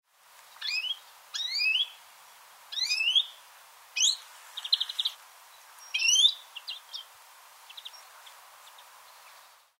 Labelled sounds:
European Greenfinch (Chloris chloris)
- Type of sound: call
- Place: Het Spoor, Meijendel, Wassenaar, ZH, Netherlands
- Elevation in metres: 9
- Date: 2012-02-20 09:40
- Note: Calling male. [52.133, 4.346]